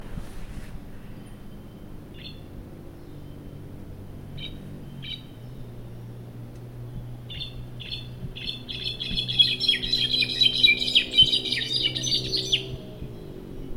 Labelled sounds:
Brown-backed Solitaire (Myadestes occidentalis)
- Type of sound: song
- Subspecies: oberholseri
- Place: Cañada de León, Santa Catarina Ixtepeji, Oaxaca, Mexico
- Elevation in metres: 2900
- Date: 2022-01-19 17:59